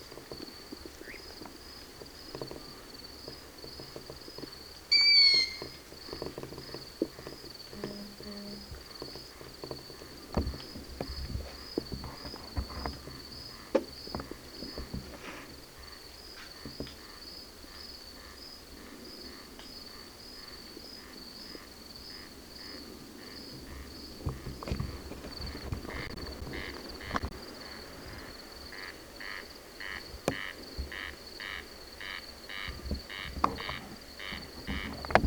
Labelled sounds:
Corn Crake (Crex crex)
- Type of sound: song